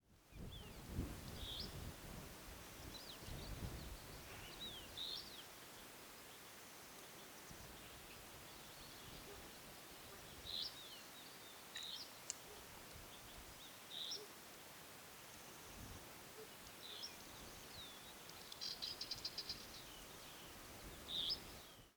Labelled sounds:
Iberian Grey Shrike (Lanius meridionalis)
- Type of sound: call
- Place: Barragem da Malhada do Peres, Tavira, Faro, Portugal
- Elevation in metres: 70
- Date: 2020-09-21 18:29